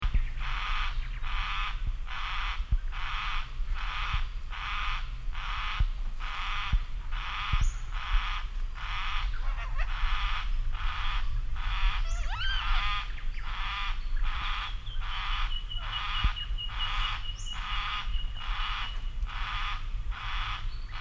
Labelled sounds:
Yellow-tailed Black Cockatoo (Zanda funerea)
- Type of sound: call
- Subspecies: funerea
- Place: Mogo Creek, Yengo National Park, New South Wales, Australia
- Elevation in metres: 240
- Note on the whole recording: Perched calls while feeding